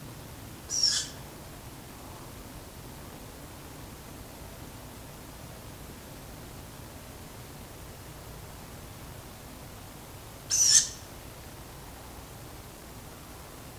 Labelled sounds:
Tawny Owl (Strix aluco)
- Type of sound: begging call